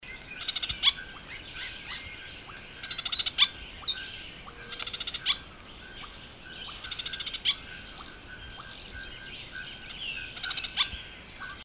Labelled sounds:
Rufous-capped Spinetail (Synallaxis ruficapilla)
- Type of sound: song
- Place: Parque Estadual Intervales, SP, Brazil
- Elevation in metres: 690